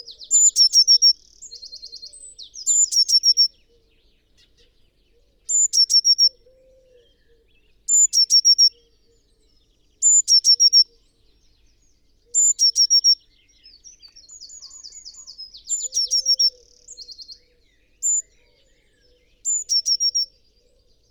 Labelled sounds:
Eurasian Blue Tit (Cyanistes caeruleus)
- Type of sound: call
- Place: Ryedale District (near Helperthorpe), North Yorkshire, England, United Kingdom
- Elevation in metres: 80
- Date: 2017-04-25 05:21